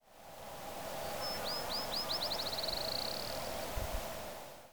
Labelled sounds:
Black-chinned Sparrow (Spizella atrogularis)
- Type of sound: song
- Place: Utah Hill, Washington County, Utah, United States
- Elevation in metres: 1500
- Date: 2013-05-12 10:00